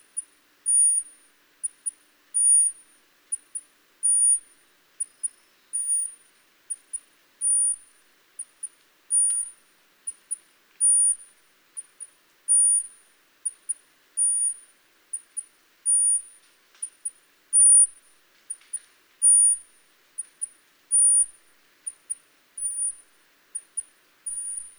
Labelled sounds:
Bornean Stubtail (Urosphena whiteheadi)
- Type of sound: song